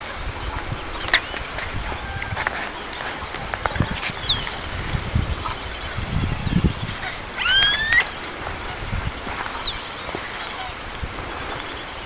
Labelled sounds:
Ruddy-breasted Seedeater (Sporophila minuta)
- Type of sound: call
- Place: Bachaquero, Venezuela
- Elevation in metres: 0
- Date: 2011-03-14 08:00